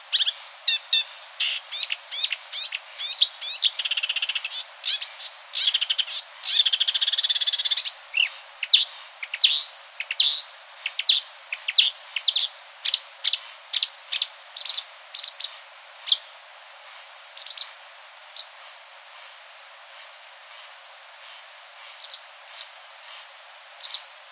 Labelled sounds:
Marsh Warbler (Acrocephalus palustris)